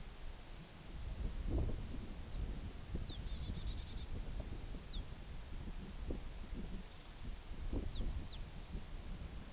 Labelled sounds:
Marsh Tit (Poecile palustris)
- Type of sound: call
- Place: Vogelbeobachtung Münsingen (near Gutsbezirk Münsingen), Tübingen, Baden-Württemberg, Germany
- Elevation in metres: 800
- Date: 2012-11-25 08:37